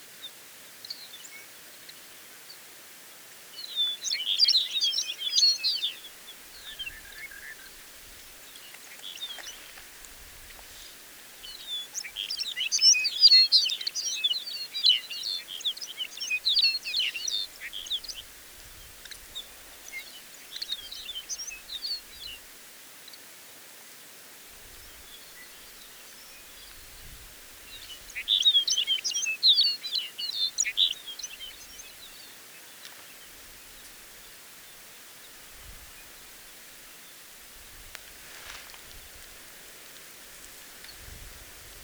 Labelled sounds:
Lapland Longspur (Calcarius lapponicus)
- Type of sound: song